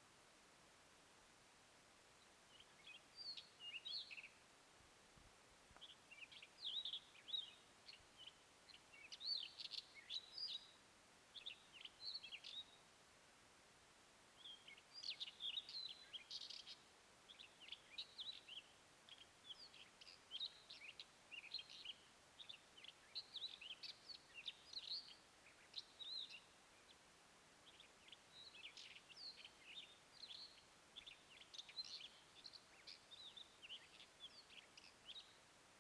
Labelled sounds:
Black Wheatear (Oenanthe leucura)
- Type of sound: song